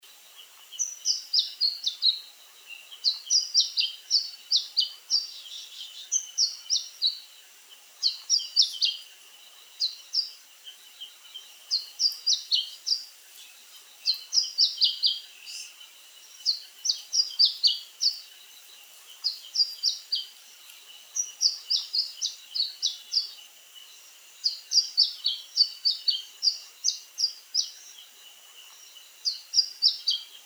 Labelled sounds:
Green-throated Sunbird (Chalcomitra rubescens)
- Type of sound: song
- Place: Bigodi Swamp, southeast of Kibale NP, Bunyoro, Uganda
- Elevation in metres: 1200
- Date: 2015-03-04 17:14
- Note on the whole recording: Habitat: secondary evergreen forest, swamp